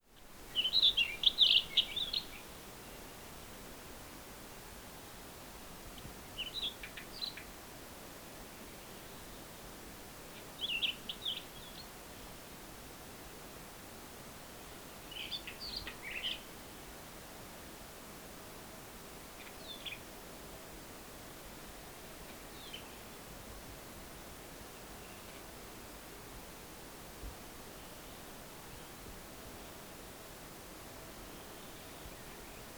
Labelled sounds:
White-crowned Wheatear (Oenanthe leucopyga)
- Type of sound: song
- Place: Metlaoui, Gafsa, Tunisia
- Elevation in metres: 260
- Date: 2016-02-10 09:00